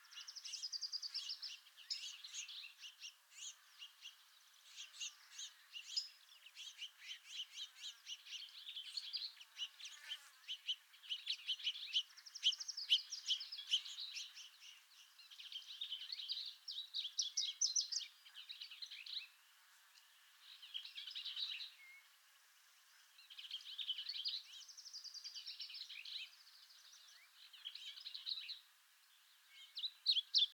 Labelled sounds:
Varied Bunting (Passerina versicolor)
- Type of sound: subsong